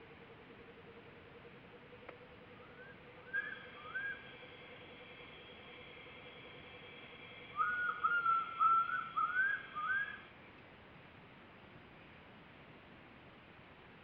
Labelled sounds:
Oriental Bay Owl (Phodilus badius)
- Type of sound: call
- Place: Kaeng Krachan National Park, Ban Krang, KM 15-18, Phetchaburi, Thailand
- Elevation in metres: 320
- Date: 2015-02-01 05:00